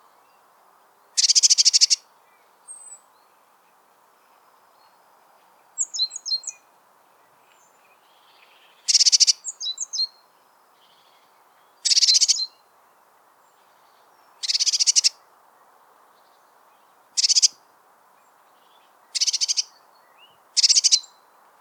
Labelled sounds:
Eurasian Blue Tit (Cyanistes caeruleus)
- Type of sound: alarm call
- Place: Region Hannover (near Neustadt am Rübenberge), Niedersachsen, Germany
- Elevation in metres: 40
- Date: 2020-02-08 12:15